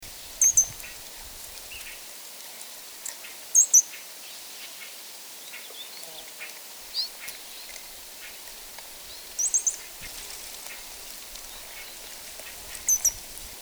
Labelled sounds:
Xantus's Hummingbird (Basilinna xantusii)
- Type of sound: call
- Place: Sierra Las Pirras, Baja California Sur, Mexico
- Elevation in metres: 500
- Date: 2015-05-01 10:59